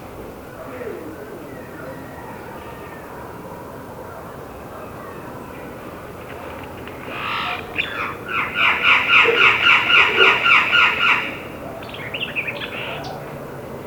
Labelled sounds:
Great-tailed Grackle (Quiscalus mexicanus)
- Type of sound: call, song
- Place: Xalapa Enríquez, Xalapa, Veracruz, Mexico
- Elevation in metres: 1400
- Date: 2015-10-13 08:00